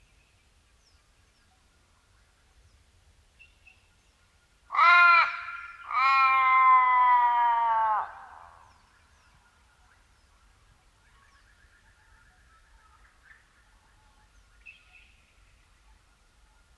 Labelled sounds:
Australian Raven (Corvus coronoides)
- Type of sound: call
- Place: Gluepot, South Australia, Australia
- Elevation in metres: 70
- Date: 2021-08-08 07:30